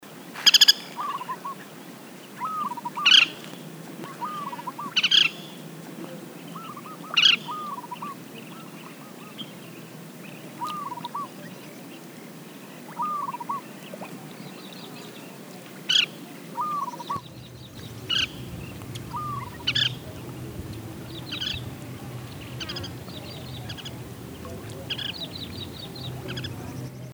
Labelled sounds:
Oriental Pratincole (Glareola maldivarum)
- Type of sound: call
- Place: Chhrieave, nr Siem Reap, Cambodia
- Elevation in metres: 10
- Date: 2013-03-13 09:30